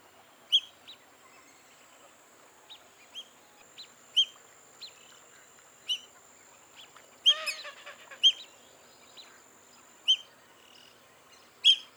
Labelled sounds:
Black-bellied Whistling Duck (Dendrocygna autumnalis)